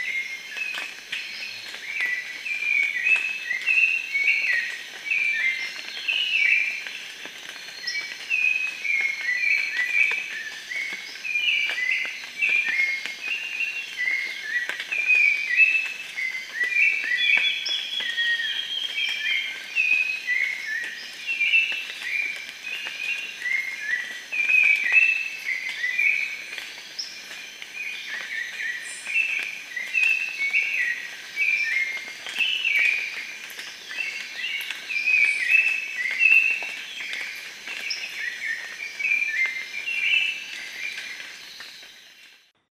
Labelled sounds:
Pale-vented Thrush (Turdus obsoletus)
- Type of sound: song